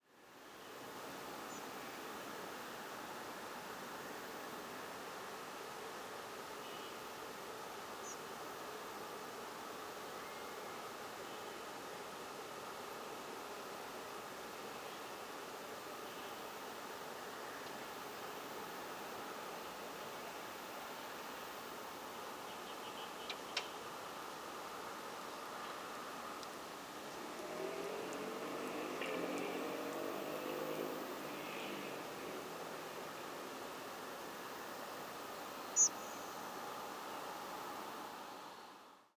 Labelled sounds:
Spotted Flycatcher (Muscicapa striata)
- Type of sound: nocturnal flight call
- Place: Tarnos, Landes, Nouvelle-Aquitaine, France
- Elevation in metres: 40
- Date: 2020-09-14 22:49